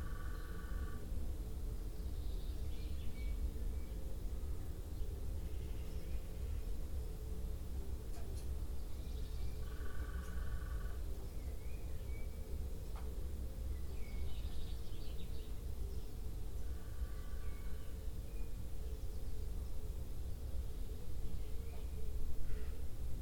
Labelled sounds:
Lesser Spotted Woodpecker (Dryobates minor)
- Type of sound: drumming